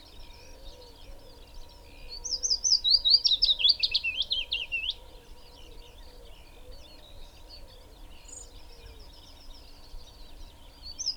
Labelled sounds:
Willow Warbler (Phylloscopus trochilus)
- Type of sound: song